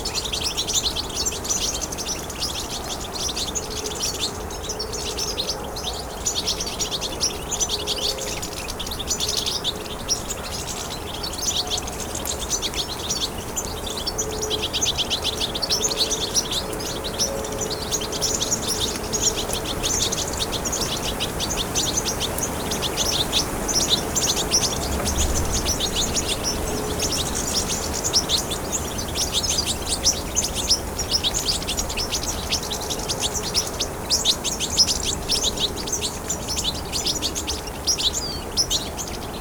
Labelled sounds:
European Goldfinch (Carduelis carduelis)
- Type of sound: call